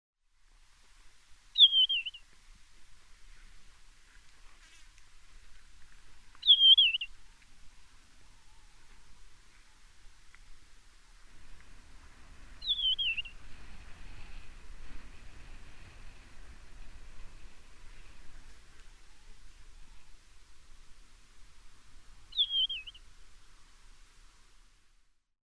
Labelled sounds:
Desert Wheatear (Oenanthe deserti)
- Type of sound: song
- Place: Sogety Valley, Kazakhstan
- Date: 2023-05-19 11:00